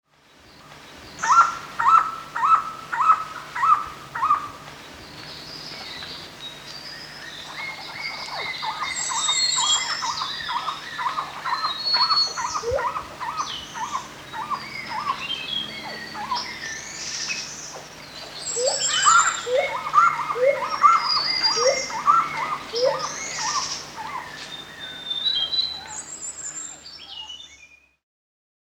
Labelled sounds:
Bare-headed Laughingthrush (Melanocichla calva)
- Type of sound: song
- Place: Mount Kinabalu, Sabah, Borneo, Malaysia
- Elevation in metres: 1700